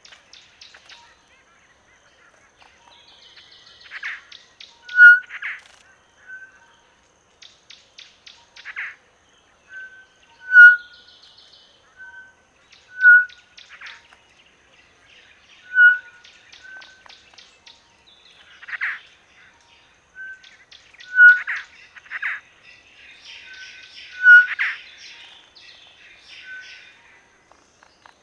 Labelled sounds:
Woodward's Batis (Batis fratrum)